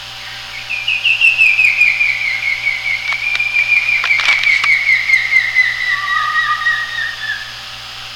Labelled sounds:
Ivory-billed Woodcreeper (Xiphorhynchus flavigaster)
- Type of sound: song
- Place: Tamaulipas, Rancho del Cielo, Mexico
- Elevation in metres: 1280
- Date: 1983-06-08
- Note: Edit of previous cut (#8812)